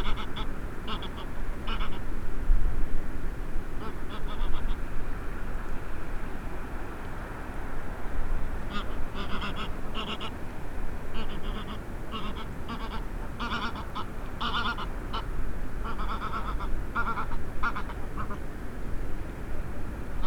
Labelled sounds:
Greylag Goose (Anser anser)